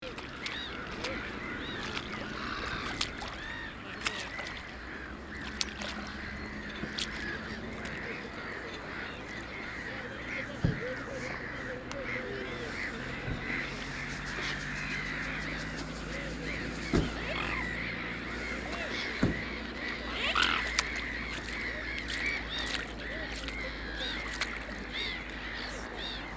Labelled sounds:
Mute Swan (Cygnus olor)
- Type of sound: call
- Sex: female, male
- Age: adult
- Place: Medyn, Pidvolochys'kyi district, Ternopil's'ka oblast, Ukraine
- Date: 2021-04-18 17:53